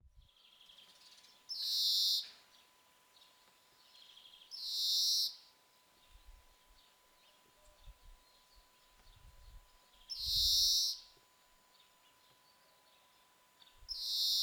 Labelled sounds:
European Greenfinch (Chloris chloris)
- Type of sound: call, song
- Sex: male
- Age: adult
- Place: Torrijos (near Novés), Toledo, Castilla-La Mancha, Spain
- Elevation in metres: 550
- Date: 2022-06-27 11:30
- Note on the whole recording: Bird singing perched on the wall of a house within the town